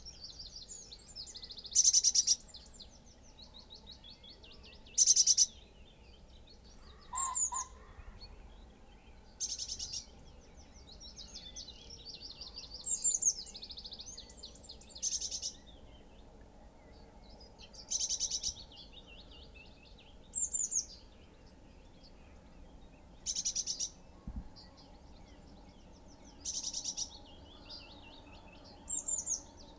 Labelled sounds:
Eurasian Blue Tit (Cyanistes caeruleus)
- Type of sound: call
- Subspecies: obscurus
- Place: Ryedale District (near West Lutton), North Yorkshire, England, United Kingdom
- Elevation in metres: 100
- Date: 2019-04-20 06:17
- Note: Blue tit call ... not filtered ... lavalier mics clipped to bush ... background noise ... edited from extended recording